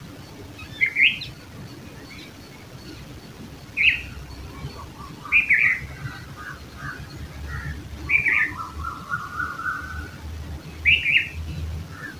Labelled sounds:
Red-vented Bulbul (Pycnonotus cafer)
- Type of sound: call, song
- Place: Medavakkam Koot Road (near Chennai), Kanchipuram, Tamil Nadu, India
- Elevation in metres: 20
- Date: 2020-06-23 06:30
- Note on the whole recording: Bird calling during courtship